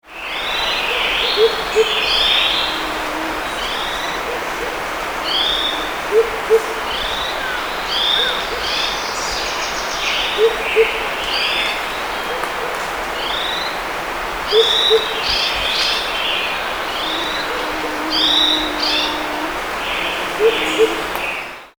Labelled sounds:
Lesson's Motmot (Momotus lessonii)
- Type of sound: call
- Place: Cusuco National Park, Honduras
- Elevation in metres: 1100
- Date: 2014-06-10 08:00
- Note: Two individuals. Collared Trogon 0:07, Grace's Warbler 0:08, Flame-coloured Tanager 0:19, Black-headed Nightingale-thrush wining calls throughout